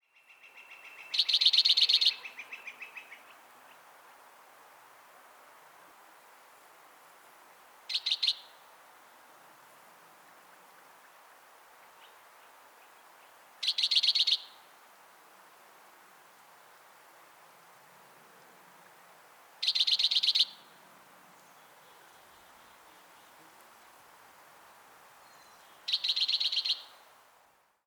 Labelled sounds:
Spotted Towhee (Pipilo maculatus)
- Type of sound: call
- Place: Walden Ponds, Boulder County, Colorado, United States
- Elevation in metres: 1600
- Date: 2017-03-27 12:03
- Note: Male about 3 feet off the ground in riparian bramble. Just the 'tink tink tink' with no trill